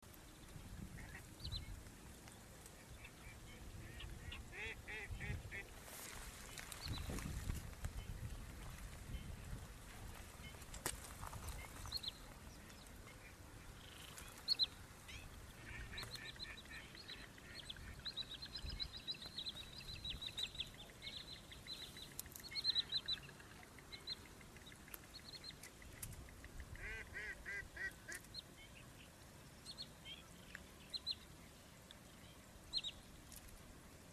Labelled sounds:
Wood Sandpiper (Tringa glareola)
- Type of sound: call, song
- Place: Salreu, Estarreja, Aveiro, Portugal
- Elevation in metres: 10
- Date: 2017-07-30 19:08